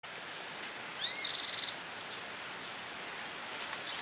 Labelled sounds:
Cliff Flycatcher (Hirundinea ferruginea)
- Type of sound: call
- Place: Viçosa, Minas Gerais, Brazil
- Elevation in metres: 800
- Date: 2011-09-20 10:00